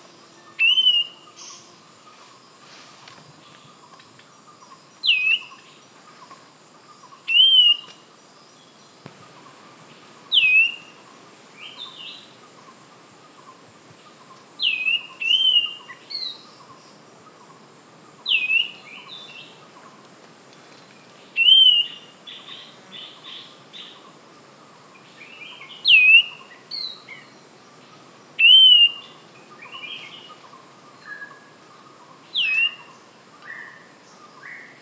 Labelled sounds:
Streaked Wren-Babbler (Gypsophila brevicaudata)
- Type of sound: call